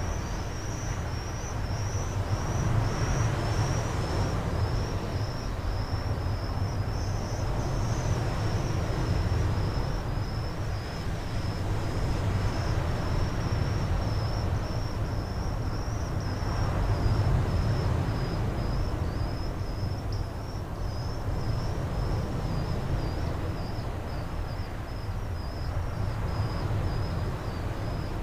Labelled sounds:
White-rumped Swift (Apus caffer)